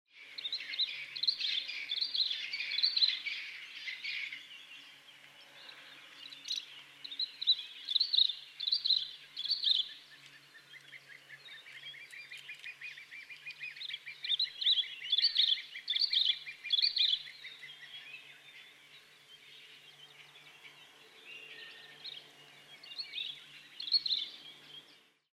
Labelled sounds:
Long-billed Crombec (Sylvietta rufescens)
- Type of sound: song
- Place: Roy's Rest Camp, Namibia
- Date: 2016-11-22 7:30